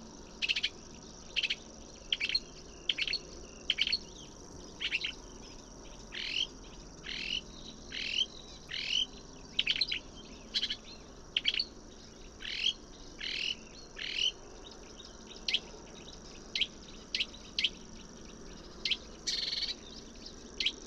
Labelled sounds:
Marsh Warbler (Acrocephalus palustris)